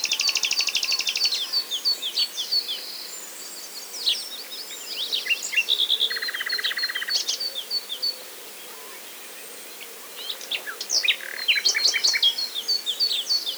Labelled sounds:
Common Nightingale (Luscinia megarhynchos)
- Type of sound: song